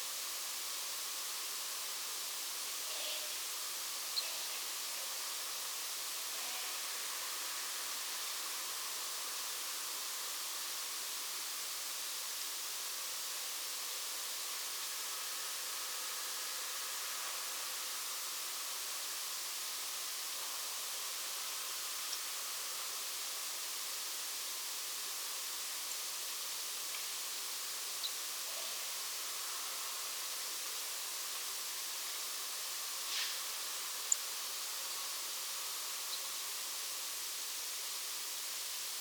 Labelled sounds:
Ortolan Bunting (Emberiza hortulana)
- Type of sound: nocturnal flight call
- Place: Premià de Mar, Spain
- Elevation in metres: 0
- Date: 2021-10-07 03:00